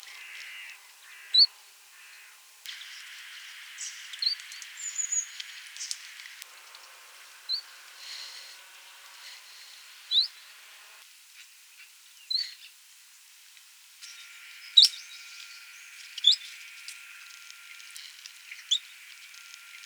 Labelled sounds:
Common Chiffchaff (Phylloscopus collybita)
- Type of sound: alarm call, call
- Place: Herblay, Val-d'Oise, Île-de-France, France
- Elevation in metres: 20
- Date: 2019-01-05 09:00
- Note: A bird showing intermediate features between tristis and collybita (and not necessarily a real hybrid of course). On visual criteria it looked like a perfect tristis, but call and song rather odd